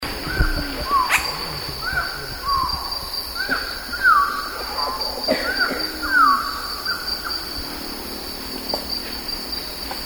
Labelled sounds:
Pale-shouldered Cicadabird (Edolisoma dohertyi)
- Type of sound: call, song
- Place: Sumba - forest patch km 51, Indonesia
- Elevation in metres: 650
- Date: 2015-06-16 09:00